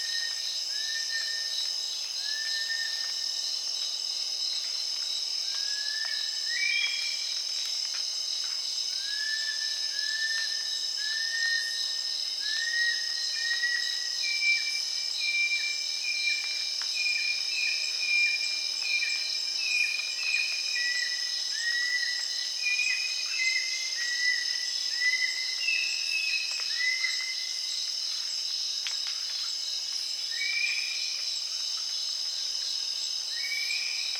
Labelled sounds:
Crested Serpent Eagle (Spilornis cheela)
- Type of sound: begging call, call, dawn song, duet
- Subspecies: malayensis
- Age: adult, juvenile
- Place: Panti Bird Sanctuary, Johor, Malaysia
- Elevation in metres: 10
- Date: 2023-09-03 06:30